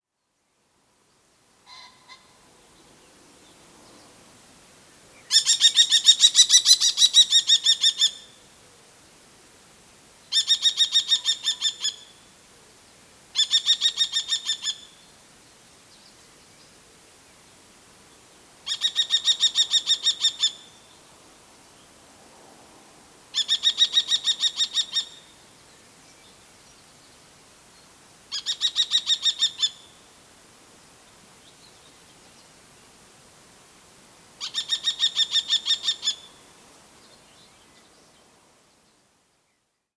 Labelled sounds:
Common Kestrel (Falco tinnunculus)
- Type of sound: call, song
- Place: Stafford District (near Brocton), Staffordshire, England, United Kingdom
- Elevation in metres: 200